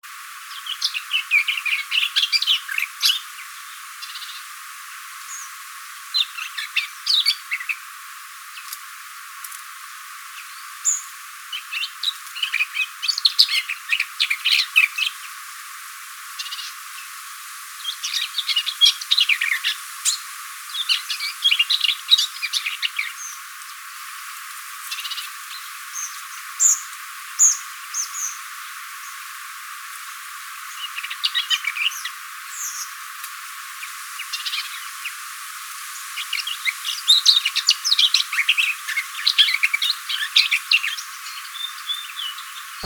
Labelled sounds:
Booted Warbler (Iduna caligata)
- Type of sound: song
- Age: juvenile
- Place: Staroye Kotyakovo, Batyrevskiy rayon, Chuvash Republic, Russian Federation
- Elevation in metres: 90
- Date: 2014-07-26 10:00